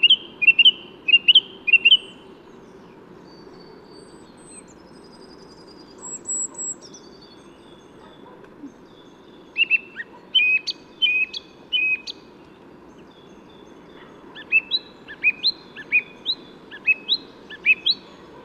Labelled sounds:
Song Thrush (Turdus philomelos)
- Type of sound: song